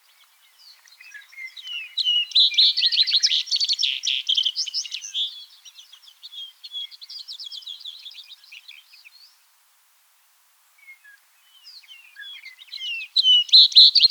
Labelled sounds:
Vesper Sparrow (Pooecetes gramineus)
- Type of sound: song
- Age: adult
- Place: Leahy Cutoff Road, Douglas County, Washington, United States
- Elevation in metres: 650
- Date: 2020-03-21 10:30
- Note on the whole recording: Bird sitting on sage bush in open sage/grassland habitat